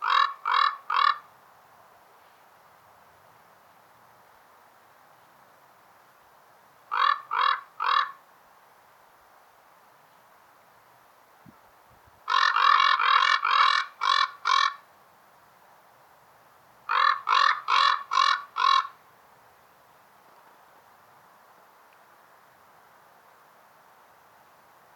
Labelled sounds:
Northern Raven (Corvus corax)
- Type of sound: call